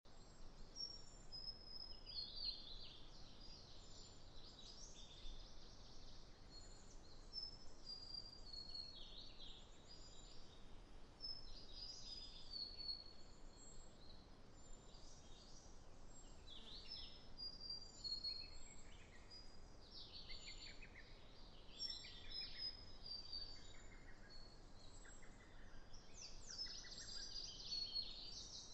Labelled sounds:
Large-billed Leaf Warbler (Phylloscopus magnirostris)
- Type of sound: song
- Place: Hailuogou, Gongga Shan, Sichuan Sheng, China
- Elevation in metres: 2500
- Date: 2016-06-06 12:00
- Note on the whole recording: Different individual to that in XC324110